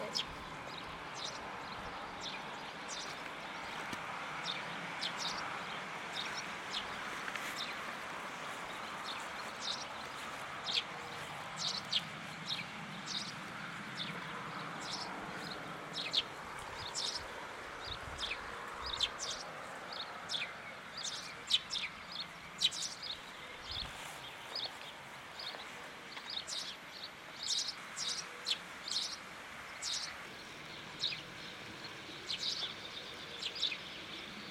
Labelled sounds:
Eurasian Tree Sparrow (Passer montanus)
- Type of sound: call
- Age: adult
- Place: Mont Saint-Michel, Manche, Normandie, France
- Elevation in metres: 0
- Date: 2022-06-27 14:00